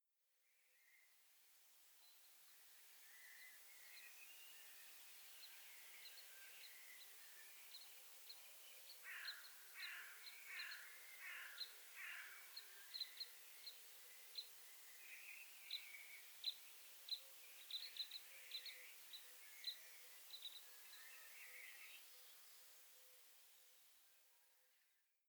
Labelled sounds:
Red Crossbill (Loxia curvirostra)
- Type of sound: flight call
- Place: Arnhem, Arnhem, Gelderland, Netherlands
- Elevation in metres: 10
- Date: 2017-06-17 06:02